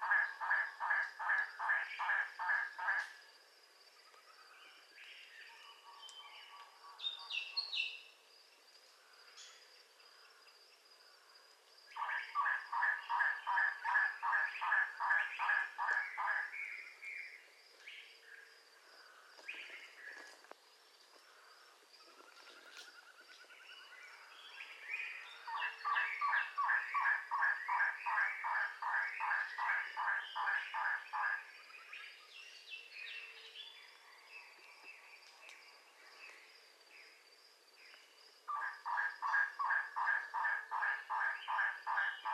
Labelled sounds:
Elegant Trogon (Trogon elegans)
- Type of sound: song